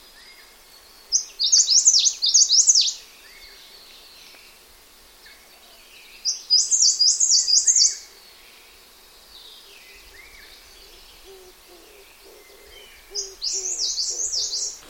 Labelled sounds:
Claudia's Leaf Warbler (Phylloscopus claudiae)
- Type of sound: song
- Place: Foping Nature Reserve, Qinling Mountains, Shaanxi, China
- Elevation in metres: 1600
- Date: 2015-05-28 09:30